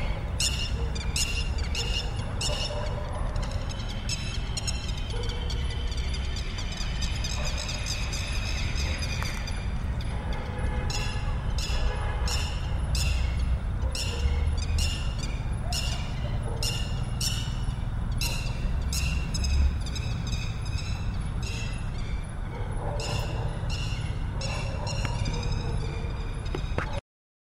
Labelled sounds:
Red-wattled Lapwing (Vanellus indicus)
- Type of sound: call